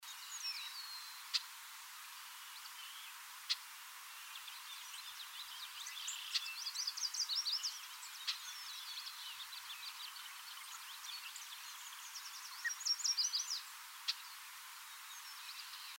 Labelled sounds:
Bobolink (Dolichonyx oryzivorus)
- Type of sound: call
- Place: Indian Springs Metropark, Oakland County, Michigan, United States
- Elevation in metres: 300
- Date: 2016-06-03 10:00
- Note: Chuk call Editing: High-pass filter, cutoff frequency 1kHz, some amplification. Equipment: Olympus WS-822 digital recorder with Audio-technica ATR 6550 shotgun